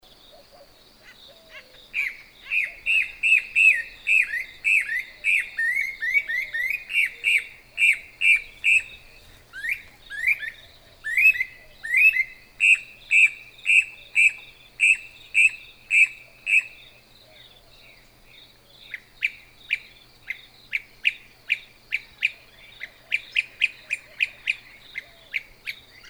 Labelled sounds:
Brown-crested Flycatcher (Myiarchus tyrannulus)
- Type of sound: call, song
- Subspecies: magister
- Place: Portal, Arizona, United States
- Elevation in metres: 1400
- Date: 2012-06-22 05:47